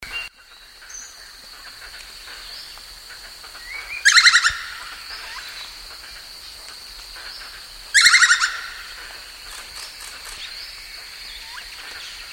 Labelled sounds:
Great Slaty Woodpecker (Mulleripicus pulverulentus)
- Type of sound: song
- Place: Kaengkrachan National Park, Thailand
- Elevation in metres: 150
- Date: 2016-01-16 07:00